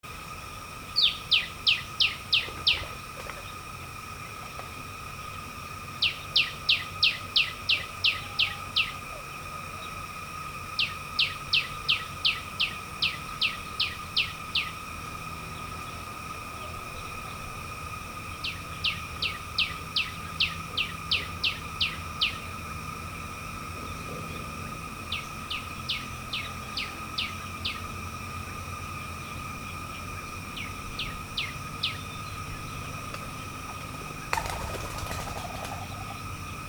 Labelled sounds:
Common Tailorbird (Orthotomus sutorius)
- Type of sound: song
- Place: Tatkon, Yamethin, Naypyidaw Union Territory, Myanmar
- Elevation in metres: 600
- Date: 2015-10-25 08:30